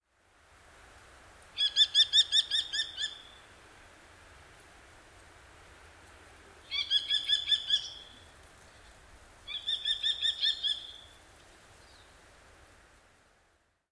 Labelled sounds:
Common Kestrel (Falco tinnunculus)
- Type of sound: call
- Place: Skärjavan, Rönnholm, Nordmaling Municipality, Västerbottens län, Sweden
- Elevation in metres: 10
- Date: 2020-05-06 07:00